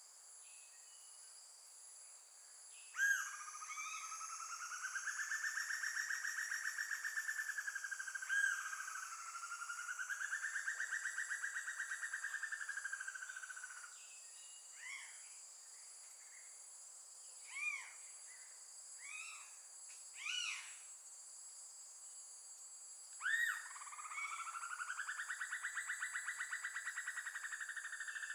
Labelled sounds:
Banded Broadbill (Eurylaimus javanicus)